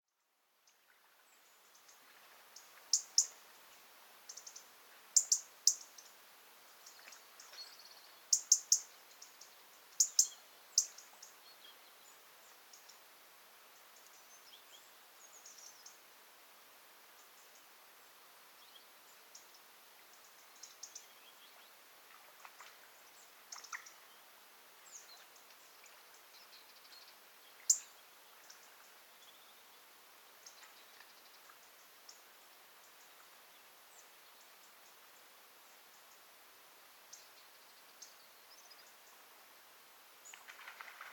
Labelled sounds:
European Robin (Erithacus rubecula)
- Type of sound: call
- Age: adult
- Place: Valle del Guadiato (near Villaviciosa de Córdoba), Córdoba, Andalucía, Spain
- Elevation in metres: 320
- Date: 2023-11-21
- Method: in the hand